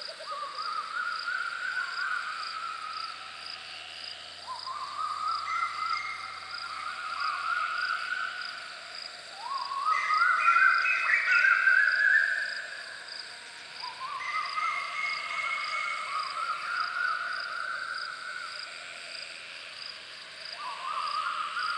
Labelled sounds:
Pacific Koel (Eudynamys orientalis)